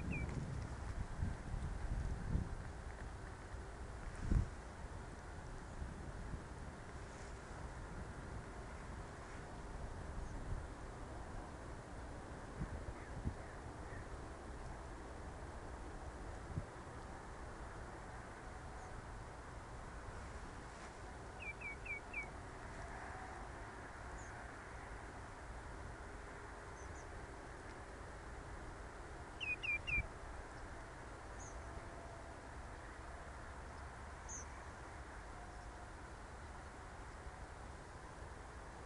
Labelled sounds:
Common Greenshank (Tringa nebularia)
- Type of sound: flight call